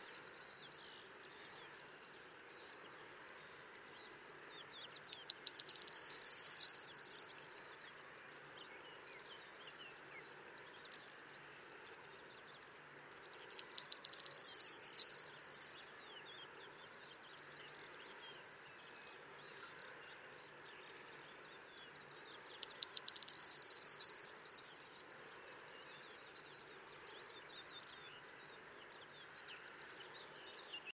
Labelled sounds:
Corn Bunting (Emberiza calandra)
- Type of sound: song